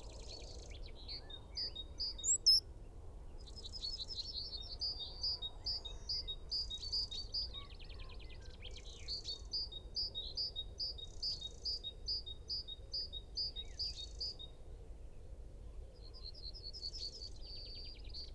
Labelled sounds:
Great Tit (Parus major)
- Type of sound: call